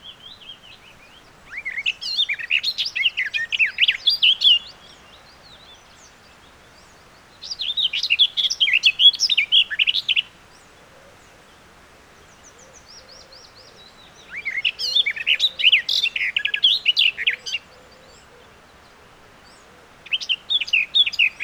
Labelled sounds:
Garden Warbler (Sylvia borin)